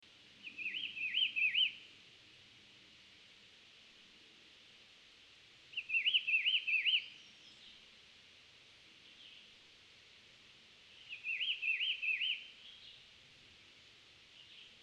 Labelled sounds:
Rufous-browed Peppershrike (Cyclarhis gujanensis)
- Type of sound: song
- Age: adult
- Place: Tijuca National Park, Rio de Janeiro, RJ, Brazil
- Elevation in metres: 600
- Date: 2019-10-12 08:42